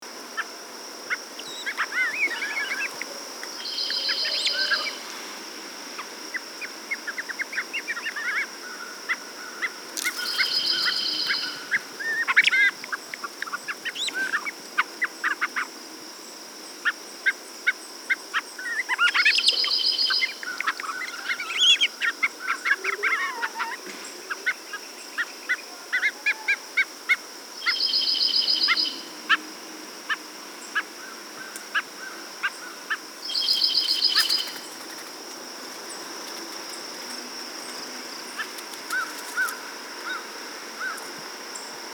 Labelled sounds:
Canada Jay (Perisoreus canadensis)
- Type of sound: call, song
- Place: Blue Bell Campground, Custer State Park, South Dakota, United States
- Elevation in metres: 1500
- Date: 2015-06-23 11:00
- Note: Calls and whisper song from one of a pair of birds moving through ponderosa pines at the edge of the campground. Filtered lightly below 1kHz